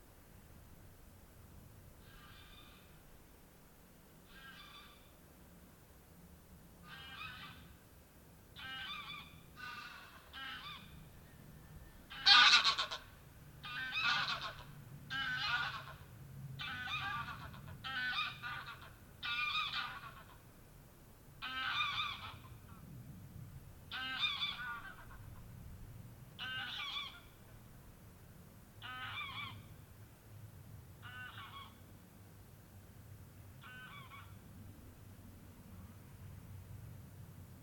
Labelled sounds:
Greylag Goose (Anser anser)
- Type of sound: nocturnal flight call